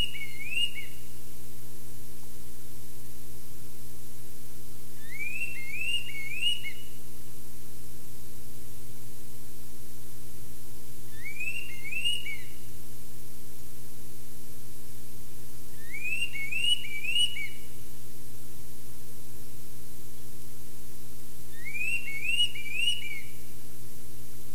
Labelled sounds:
Bright-rumped Attila (Attila spadiceus)